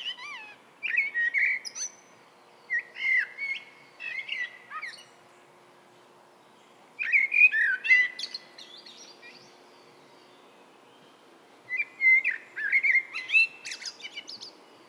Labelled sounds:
Common Blackbird (Turdus merula)
- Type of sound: song